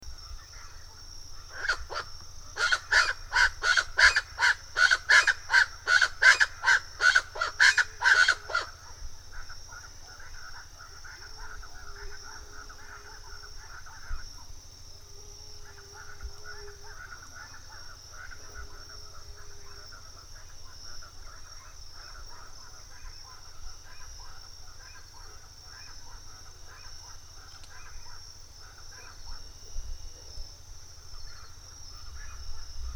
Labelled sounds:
Buff-browed Chachalaca (Ortalis superciliaris)
- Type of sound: song
- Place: Rebio do Gurupi, Brazil
- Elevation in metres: 80
- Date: 2018-06-22 18:00